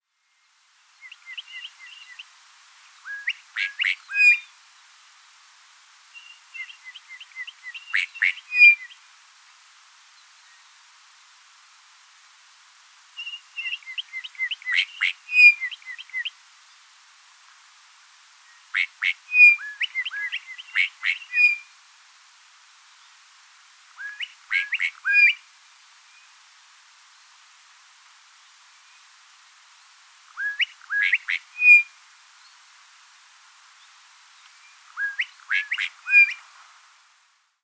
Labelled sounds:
Bokmakierie (Telophorus zeylonus)
- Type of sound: duet, song
- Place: Near Martindale, Eastern Cape, South Africa
- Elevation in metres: 240
- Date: 2017-01-16 09:55
- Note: Two neighbouring pairs duetting